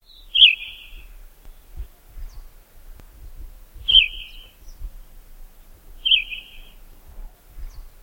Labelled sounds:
Blackstart (Oenanthe melanura)
- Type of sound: song
- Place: Amram Columns, Hevel Eilot, Southern District, Israel
- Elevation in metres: 200
- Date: 2009-02-28 07:00